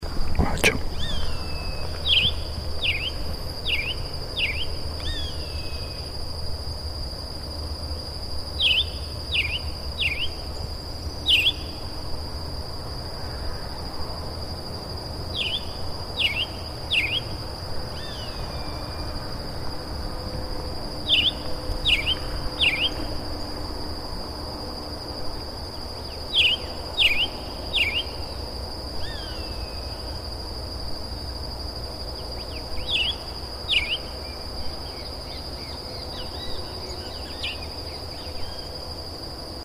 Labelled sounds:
Red Tanager (Piranga flava)
- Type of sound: song
- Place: Estancia La Aurora del Palmar, Ubajay, Entre Rios, Argentina
- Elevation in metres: 40
- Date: 2011-12-17